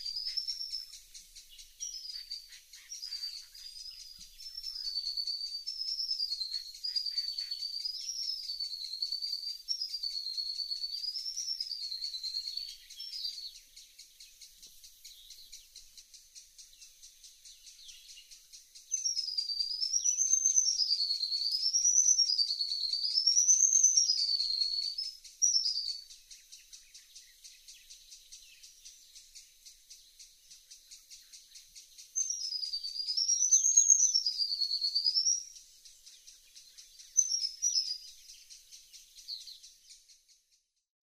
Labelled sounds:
Blue-headed Sunbird (Cyanomitra alinae)
- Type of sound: song